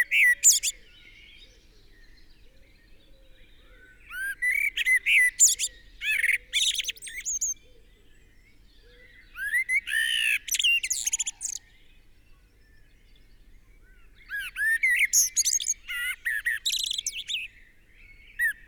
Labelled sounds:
Common Blackbird (Turdus merula)
- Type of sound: song